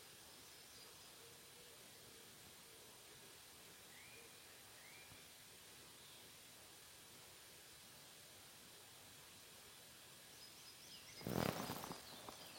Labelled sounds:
Red-breasted Flycatcher (Ficedula parva)
- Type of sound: song